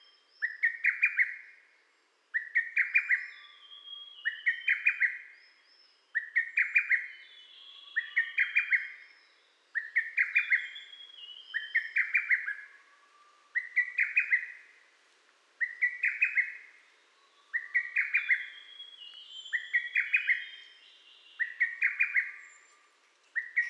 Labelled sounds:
Lesser Cuckoo (Cuculus poliocephalus)
- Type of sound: song
- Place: Baihualing, Gaoligong Shan, Yunnan, China
- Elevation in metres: 2150
- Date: 2014-05-22 14:00
- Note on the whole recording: Evergreen broadleaf secondary forest with light to moderate understorey. Normalised, 12dB HP 800Hz